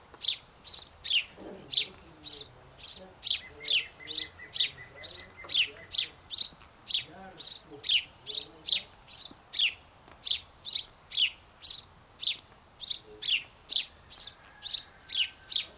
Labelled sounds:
House Sparrow (Passer domesticus)